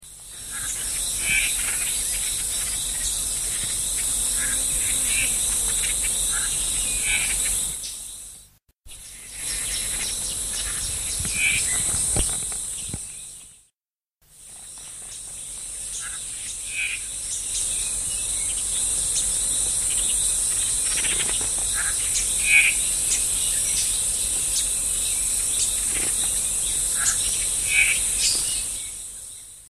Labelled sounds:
Dark Batis (Batis crypta)
- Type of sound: song
- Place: Ndundulu, Udzungwa Mts, Iringa Region, Tanzania
- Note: Song a duet between male and female